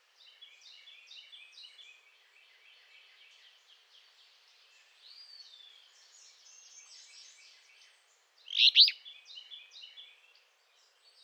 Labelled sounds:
Alder Flycatcher (Empidonax alnorum)